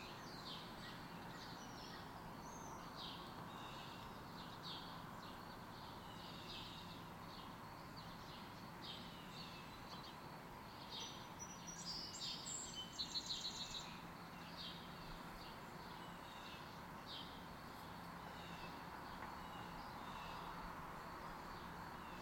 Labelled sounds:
Song Sparrow (Melospiza melodia)
- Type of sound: song